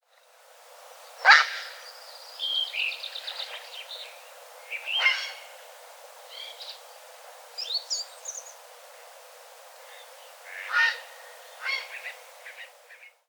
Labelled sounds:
Grey Heron (Ardea cinerea)
- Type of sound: flight call
- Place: Angelteich Ruesdorfer Moor, Heide, Schleswig-Holstein, Germany
- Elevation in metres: 0
- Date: 2013-04-08 07:35
- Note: Sound trapped, a big bog pound surrounded by shrubs and trees in meadow land